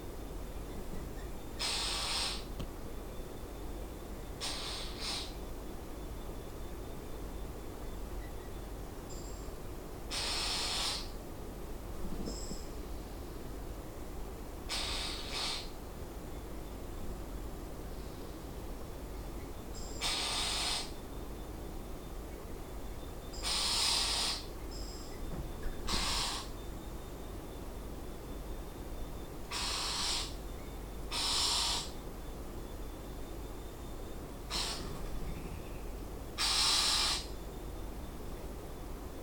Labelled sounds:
Satin Bowerbird (Ptilonorhynchus violaceus)
- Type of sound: call
- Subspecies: minor
- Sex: male
- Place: 218 Old Boonjie Road, Topaz, Tablelands Regional, Queensland, Australia
- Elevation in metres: 800
- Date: 2021-05-11 07:30
- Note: Coming to bananas at our feeder and harassed by Rainbow Lorikeets